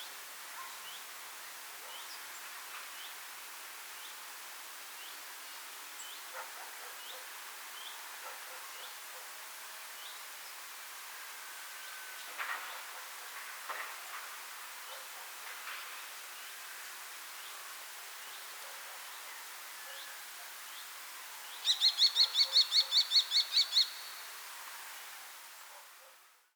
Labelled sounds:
Common Kestrel (Falco tinnunculus)
- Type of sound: flight call